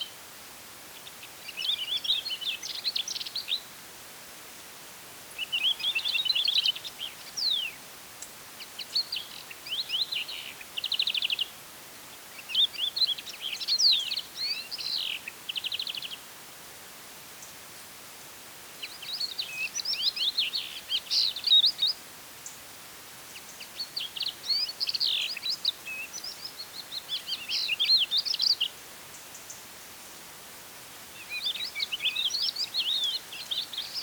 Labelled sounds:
Thekla's Lark (Galerida theklae)